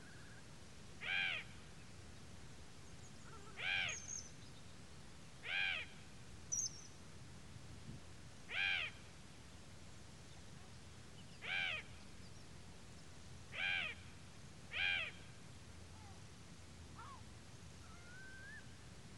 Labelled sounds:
Northern Raven (Corvus corax)
- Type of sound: call